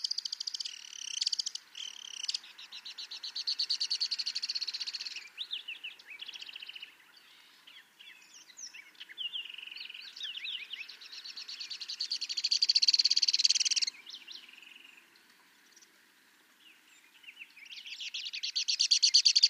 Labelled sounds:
Many-striped Canastero (Asthenes flammulata)
- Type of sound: song